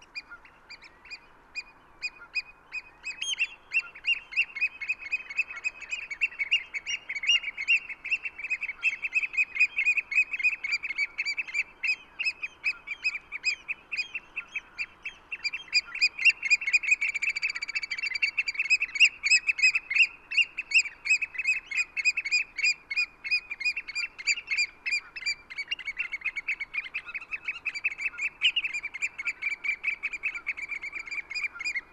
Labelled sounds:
Eurasian Oystercatcher (Haematopus ostralegus)
- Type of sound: call